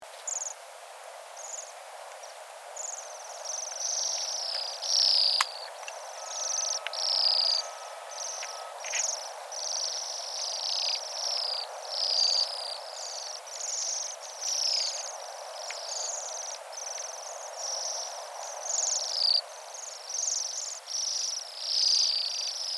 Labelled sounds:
Bohemian Waxwing (Bombycilla garrulus)
- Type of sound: call
- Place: Fern Lake Trailhead, Rocky Mountain National Park, Larimer Co., Colorado, United States
- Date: 2008-04-08 19:00
- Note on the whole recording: the quiet calls that sound like those from a Dark-eyed Junco in the middle of the track are also from the Waxwings